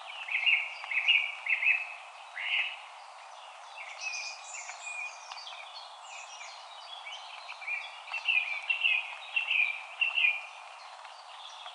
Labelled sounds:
Song Thrush (Turdus philomelos)
- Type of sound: song